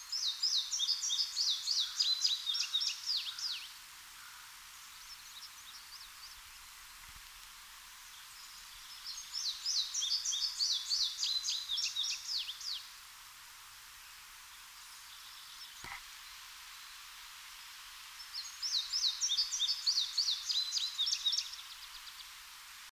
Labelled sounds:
Indigo Bunting (Passerina cyanea)
- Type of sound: song